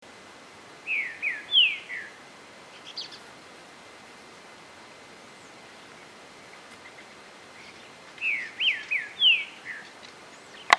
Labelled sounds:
Green-winged Saltator (Saltator similis)
- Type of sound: song
- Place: Porto Estrela, Mato Grosso, Brazil
- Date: 2017-09-08 08:00